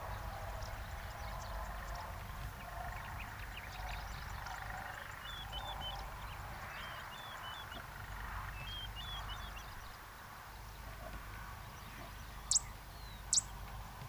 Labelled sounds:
Zitting Cisticola (Cisticola juncidis)